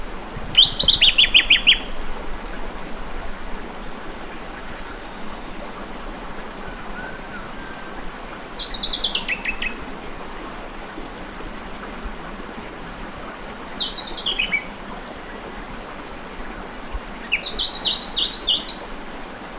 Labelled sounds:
Island Thrush (Turdus poliocephalus)
- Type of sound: call
- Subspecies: versteegi
- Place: Lake Habbema, Snow Mountains, Papua, Indonesia
- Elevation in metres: 3300
- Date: 2017-10-12